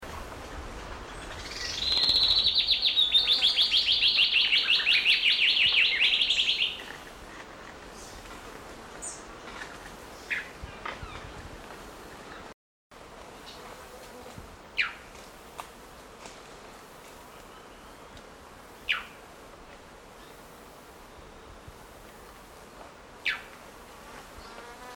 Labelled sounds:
Black-throated Honeyeater (Caligavis subfrenata)
- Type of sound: call, song
- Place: "Ambua Lodge" area, Southern Highlands Province, Papua New Guinea
- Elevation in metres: 2740
- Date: 1996-08-13
- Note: Reference: NG5: 43:03-43:12